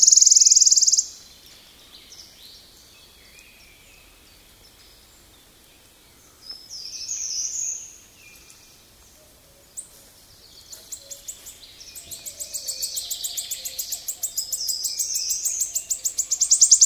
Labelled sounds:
Wood Warbler (Phylloscopus sibilatrix)
- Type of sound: song